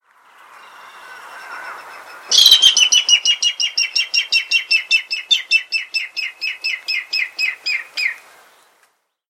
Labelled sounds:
African Rail (Rallus caerulescens)
- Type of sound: call
- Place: Port Alfred, Eastern Cape, South Africa
- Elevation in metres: 0
- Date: 2017-05-13 09:13
- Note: Calling from within the reeds, in response to neighbouring birds